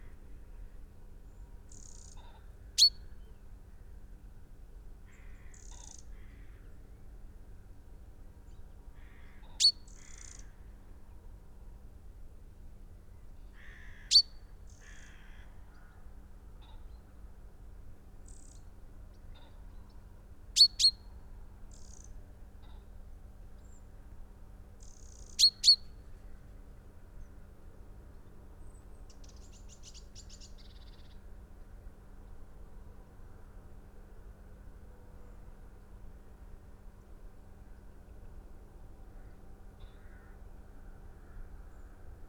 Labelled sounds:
Common Chaffinch (Fringilla coelebs)
- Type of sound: call
- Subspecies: coelebs
- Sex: female
- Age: adult
- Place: Ryedale District, (near Helperthorpe), North Yorkshire, England, United Kingdom
- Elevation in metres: 80
- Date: 2019-12-27 09:02